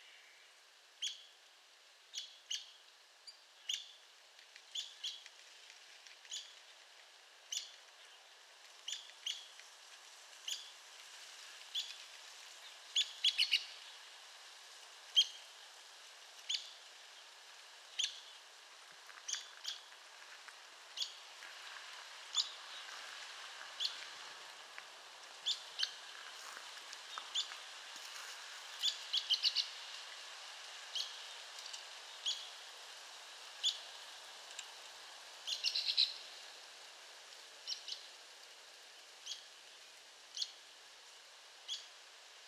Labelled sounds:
Arizona Woodpecker (Leuconotopicus arizonae)